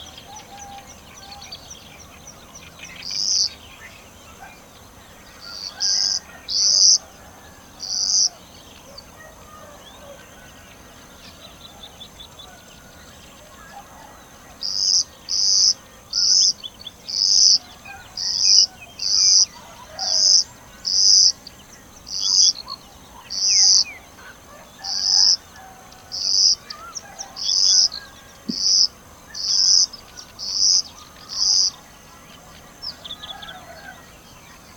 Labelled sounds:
Baikal Bush Warbler (Locustella davidi)
- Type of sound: song